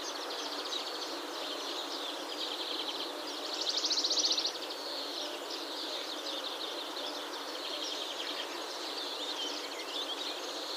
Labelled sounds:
Western Bonelli's Warbler (Phylloscopus bonelli)
- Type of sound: song